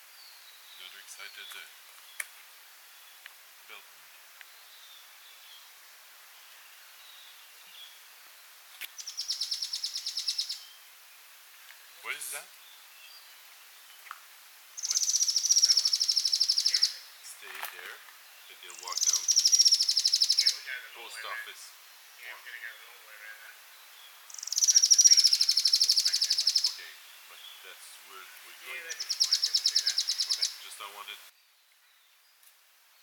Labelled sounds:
Yellowhead (Mohoua ochrocephala)
- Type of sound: call